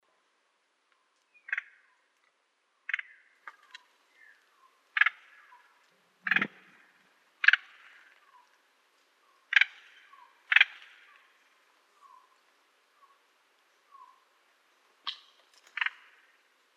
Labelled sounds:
Ruddy Foliage-gleaner (Clibanornis rubiginosus)
- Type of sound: alarm call, call
- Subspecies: veraepacis
- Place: Campamento El Triunfo, Chiapas, Mexico
- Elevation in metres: 1900
- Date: 2015-03-23 14:28
- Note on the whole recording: calling after disturbed by me along a trail inside primary forest